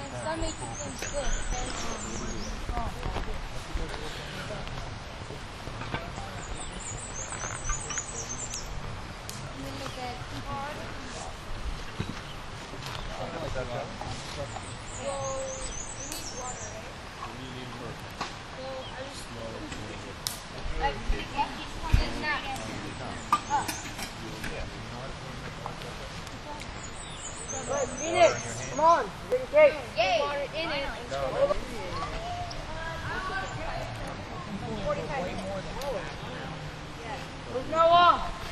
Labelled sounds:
Black-and-white Warbler (Mniotilta varia)
- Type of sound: song